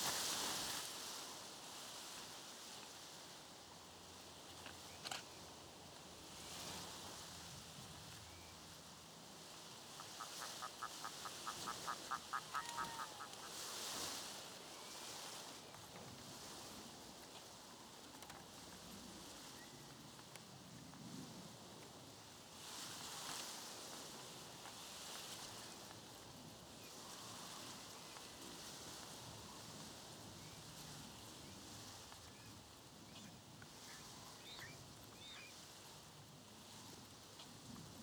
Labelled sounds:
Red-throated Loon (Gavia stellata)